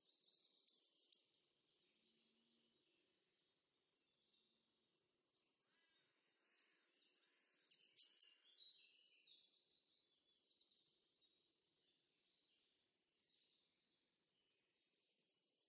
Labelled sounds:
Goldcrest (Regulus regulus)
- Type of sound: song